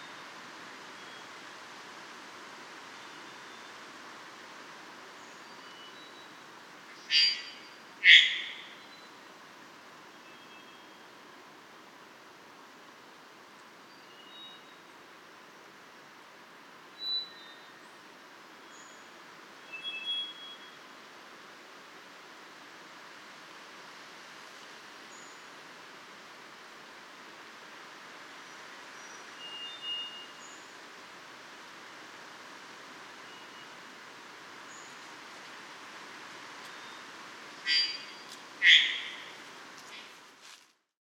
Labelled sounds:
Three-wattled Bellbird (Procnias tricarunculatus)
- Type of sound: song